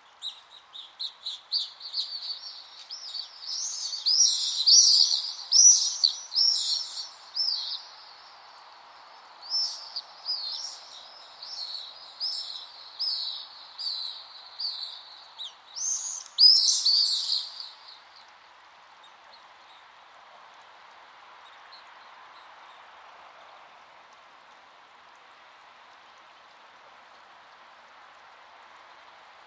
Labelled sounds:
Pallid Swift (Apus pallidus)